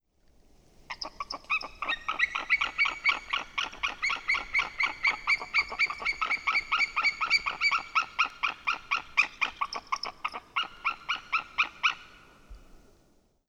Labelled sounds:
White-tailed Eagle (Haliaeetus albicilla)
- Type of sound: call
- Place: Sjulsmark, Västerbottens län, Sweden
- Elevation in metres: 90
- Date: 2019-01-23 08:30